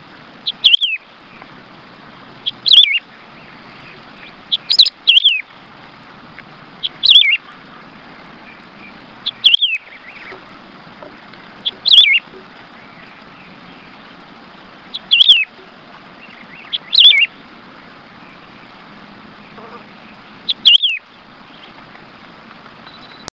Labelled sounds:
Wedge-tailed Grass Finch (Emberizoides herbicola)
- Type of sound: song